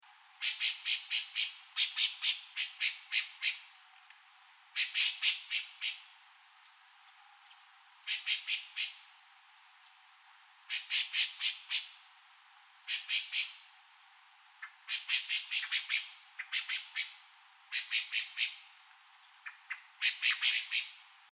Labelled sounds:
Pale-breasted Thrush (Turdus leucomelas)
- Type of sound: call
- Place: Reserva Ecológica dos Petroleiros, Tinguá, Nova Iguaçu, RJ, Brazil
- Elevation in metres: 100
- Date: 2016-06-09 14:00